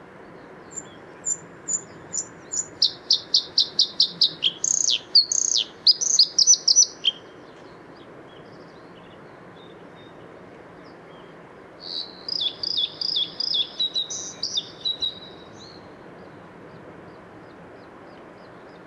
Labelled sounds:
Bluethroat (Luscinia svecica)
- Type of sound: song